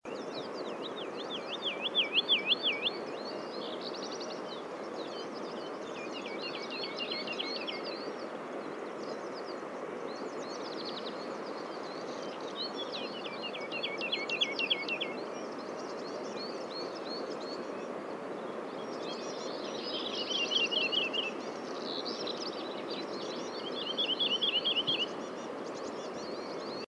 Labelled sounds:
Woodlark (Lullula arborea)
- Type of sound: song
- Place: Tornolo, Province of Parma, Emilia-Romagna, Italy
- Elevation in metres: 800
- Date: 2024-04-27 11:30